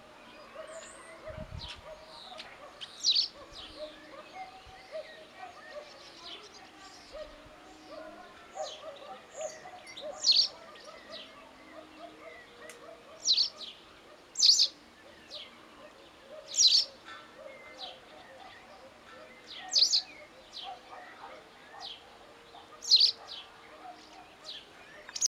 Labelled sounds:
White Wagtail (Motacilla alba)